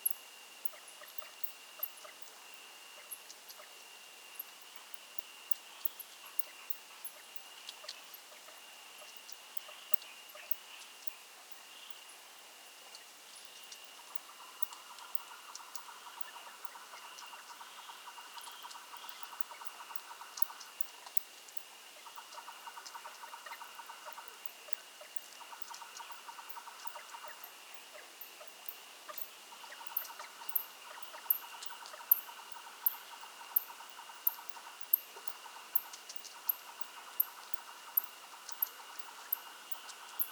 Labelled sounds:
Griffon Vulture (Gyps fulvus)
- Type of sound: call